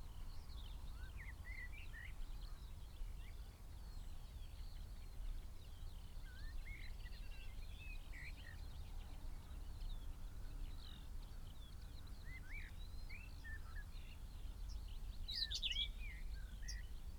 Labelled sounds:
Common Whitethroat (Curruca communis)
- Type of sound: song